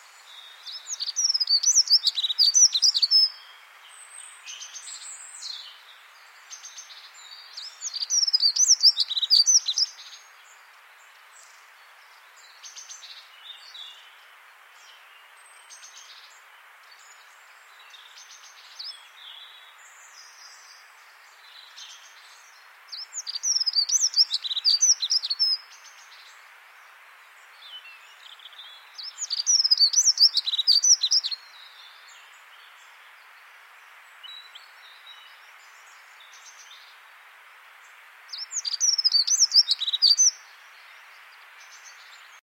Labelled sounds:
Dunnock (Prunella modularis)
- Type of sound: song